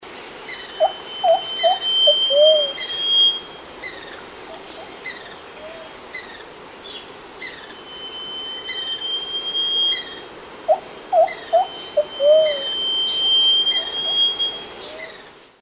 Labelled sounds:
Plumbeous Pigeon (Patagioenas plumbea)
- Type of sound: Song
- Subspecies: plumbea
- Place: Serra dos Orgaos National Park. Teresopolis, Brazil
- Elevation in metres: 1500
- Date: 2002-09-12 13:45
- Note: Pedra do Sino trail. Montane forest